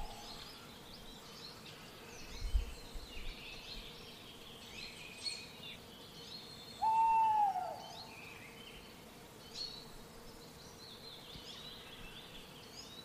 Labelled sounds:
Tawny Owl (Strix aluco)
- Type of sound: song